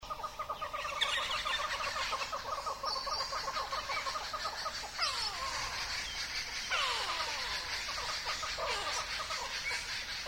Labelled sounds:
Arrow-marked Babbler (Turdoides jardineii)
- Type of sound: alarm call
- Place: Mashatu Game Reserve, Botswana
- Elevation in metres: 520
- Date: 2010-02-21 06:00
- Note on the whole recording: All birds mobbing unidentified predator hidden in low bush